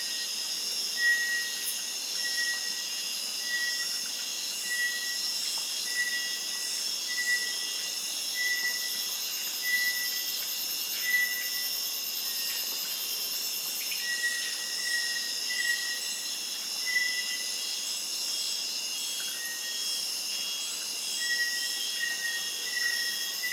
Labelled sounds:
Bartlett's Tinamou (Crypturellus bartletti)
- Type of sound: song